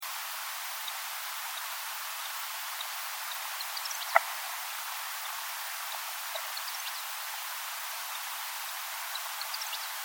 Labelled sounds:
Spot-billed Ground Tyrant (Muscisaxicola maculirostris)
- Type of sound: song
- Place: San Pedro de Atacama, Chile
- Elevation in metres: 2500
- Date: 1997-11-23 9:24
- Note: At 4000 m. LNS #87802